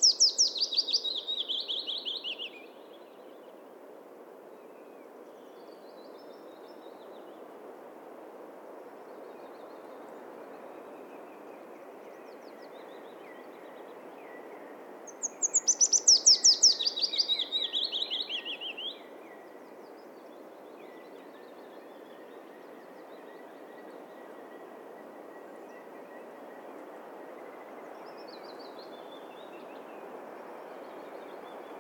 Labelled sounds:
Willow Warbler (Phylloscopus trochilus)
- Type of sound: song